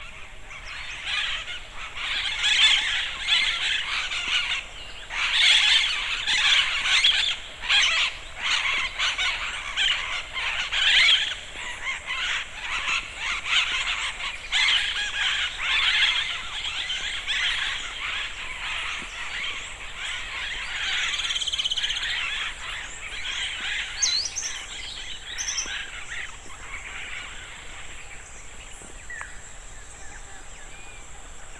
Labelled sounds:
Scarlet-fronted Parakeet (Psittacara wagleri)
- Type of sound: call
- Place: Canoabo area, Carabobo, Venezuela
- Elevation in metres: 200
- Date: 1997-12-23 09:30
- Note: ID certainty 100%. (Archiv. tape 63 side B track 30 seq. B)